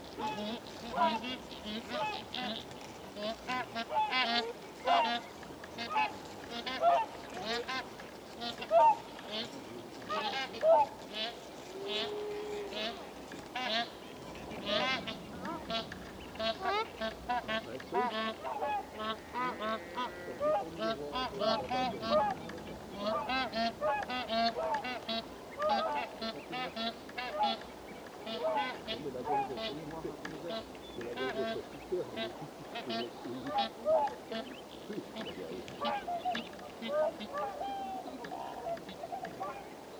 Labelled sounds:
Bar-headed Goose (Anser indicus)
- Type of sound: nocturnal flight call
- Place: Ögiy, Ulziit, Arkhangai, Mongolia
- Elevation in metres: 1300
- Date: 2022-09-09 06:00